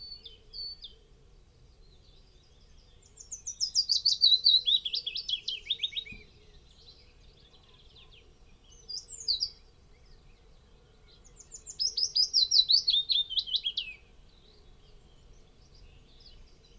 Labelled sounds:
Willow Warbler (Phylloscopus trochilus)
- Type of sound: song